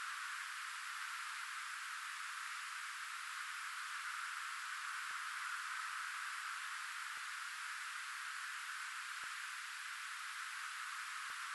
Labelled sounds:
Tawny Owl (Strix aluco)
- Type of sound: call